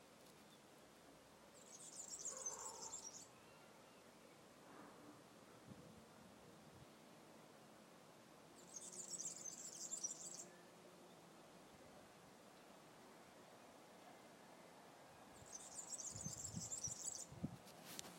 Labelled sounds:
European Serin (Serinus serinus)
- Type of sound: song
- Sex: male
- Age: adult
- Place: Martignacco, Ente di decentramento regionale di Udine, Friuli-Venezia Giulia, Italy
- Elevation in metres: 140
- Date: 2020-04-09 09:04